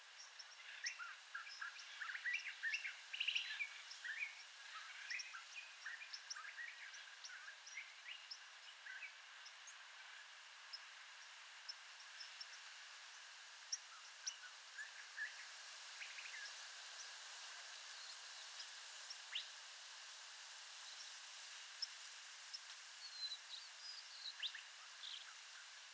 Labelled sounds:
Curve-billed Thrasher (Toxostoma curvirostre)